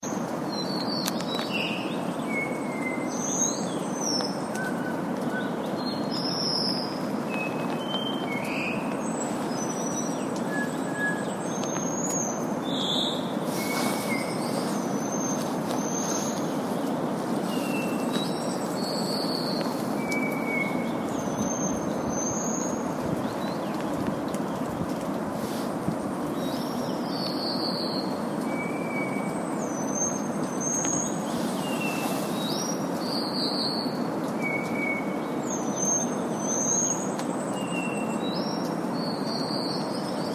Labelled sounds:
Taiwan Whistling Thrush (Myophonus insularis)
- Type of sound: song
- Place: Renai Township, Nantou County, Taiwan
- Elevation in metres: 2800
- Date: 2014-05-15 07:30